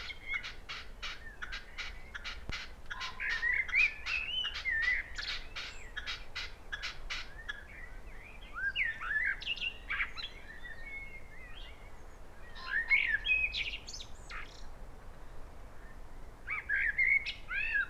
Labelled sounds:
Common Blackbird (Turdus merula)
- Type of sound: song